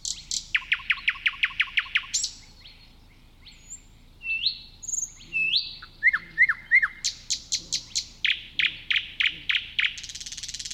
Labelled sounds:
Thrush Nightingale (Luscinia luscinia)
- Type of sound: song